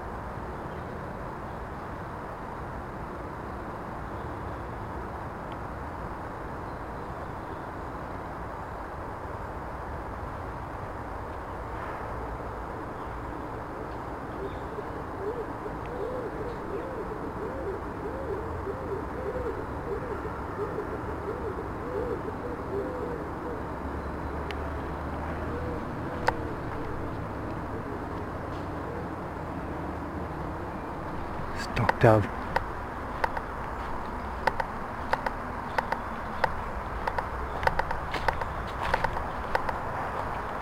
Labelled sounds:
Stock Dove (Columba oenas)